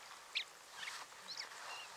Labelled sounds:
Blyth's Pipit (Anthus godlewskii)
- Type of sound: flight call
- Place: Ögiy, Ulziit, Arkhangai, Mongolia
- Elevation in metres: 1300
- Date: 2022-09-09 08:00